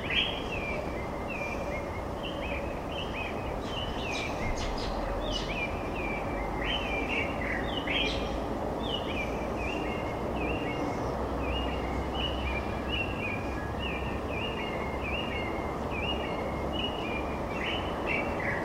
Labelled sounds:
African Thrush (Turdus pelios)
- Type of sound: song